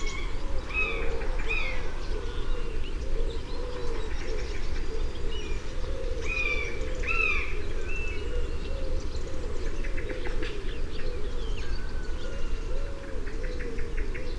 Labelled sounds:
Common Buzzard (Buteo buteo)
- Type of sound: call